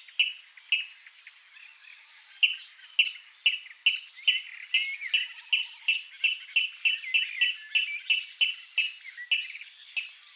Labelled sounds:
Water Rail (Rallus aquaticus)
- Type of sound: call